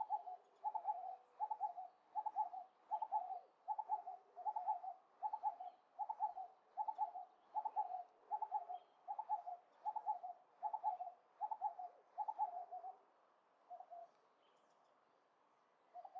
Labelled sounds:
Vinaceous Dove (Streptopelia vinacea)
- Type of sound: song